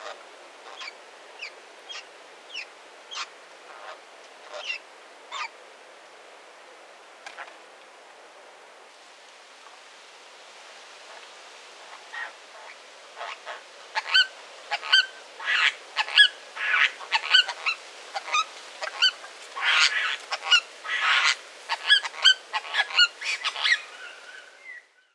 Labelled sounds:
Apostlebird (Struthidea cinerea)
- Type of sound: call